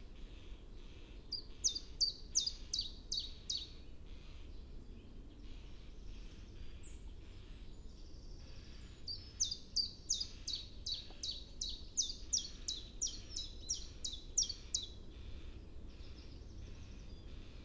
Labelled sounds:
Common Chiffchaff (Phylloscopus collybita)
- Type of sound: song